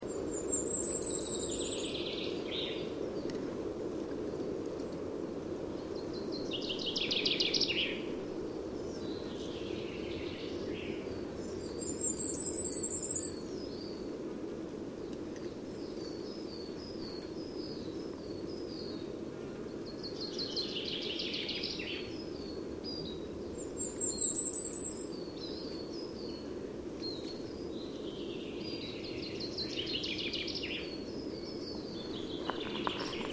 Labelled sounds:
Common Firecrest (Regulus ignicapilla)
- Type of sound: call
- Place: Allevard, Isère, Auvergne-Rhône-Alpes, France
- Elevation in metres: 1100
- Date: 2019-03-23 12:00